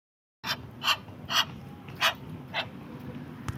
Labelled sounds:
Egyptian Goose (Alopochen aegyptiaca)
- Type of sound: call
- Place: Firenze, Città Metropolitana di Firenze, Toscana, Italy
- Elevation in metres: 50
- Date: 2023-12-05 15:00